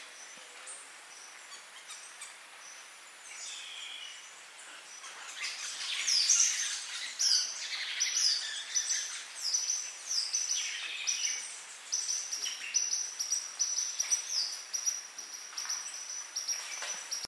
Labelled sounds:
Brownish Elaenia (Elaenia pelzelni)
- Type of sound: call